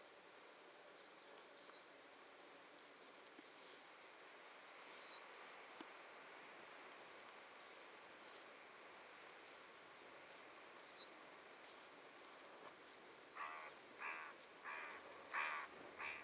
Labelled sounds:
Pine Bunting (Emberiza leucocephalos)
- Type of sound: call